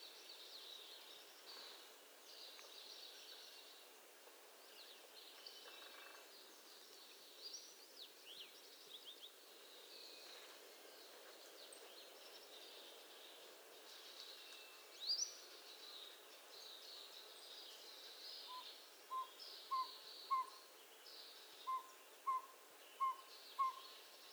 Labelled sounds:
Mountain Pygmy Owl (Glaucidium gnoma)
- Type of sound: call